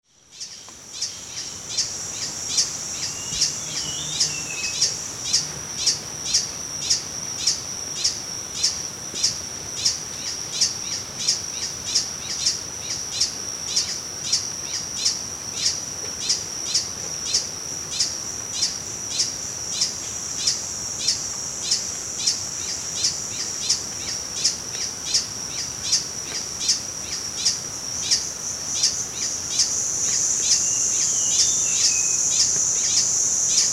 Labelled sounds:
Green Hermit (Phaethornis guy)
- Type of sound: song
- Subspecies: apicalis
- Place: Morona-Santiago: w-slope Cord. de Cutucú, Ecuador
- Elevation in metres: 1225
- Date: 2002-08-25 8:30